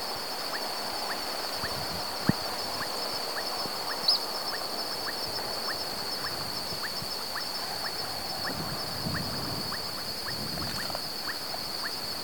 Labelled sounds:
Scarlet Flycatcher (Pyrocephalus rubinus)
- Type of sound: song